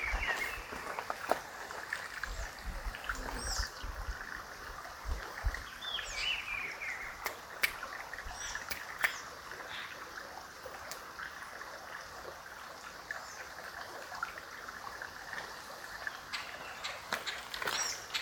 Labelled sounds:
Rufous-browed Peppershrike (Cyclarhis gujanensis)
- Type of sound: song